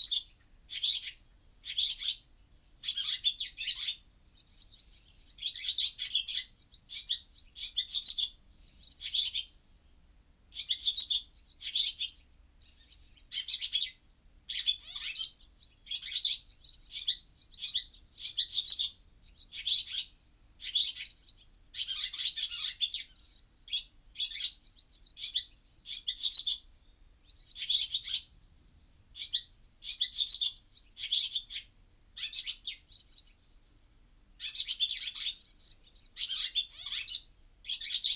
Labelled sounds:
Barn Swallow (Hirundo rustica)
- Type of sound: song